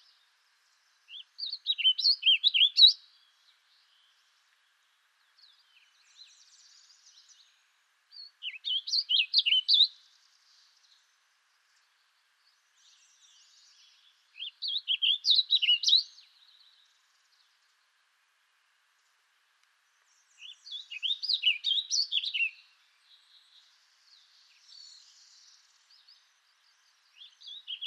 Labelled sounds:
Warbling Vireo (Vireo gilvus)